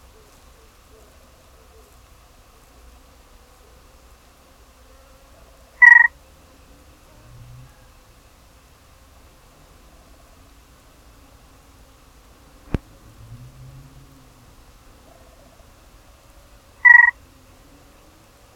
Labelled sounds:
Swinhoe's Rail (Coturnicops exquisitus)
- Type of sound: song